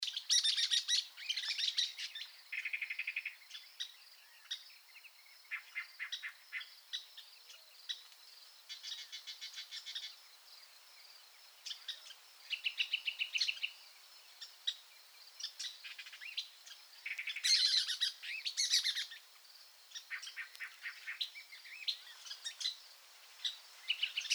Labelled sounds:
Western Kingbird (Tyrannus verticalis)
- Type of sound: call
- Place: Rodeo, Hidalgo County, New Mexico, United States
- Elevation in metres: 1200
- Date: 2009-06-30 06:43
- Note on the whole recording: multiple birds; they breed here; first of two recordings of these birds